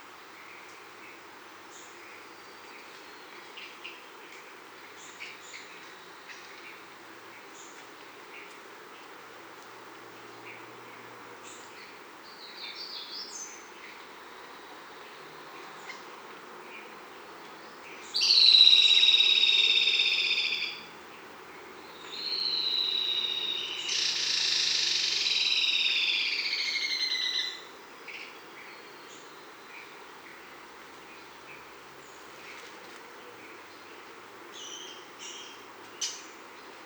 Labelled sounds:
Rufous-breasted Leaftosser (Sclerurus scansor)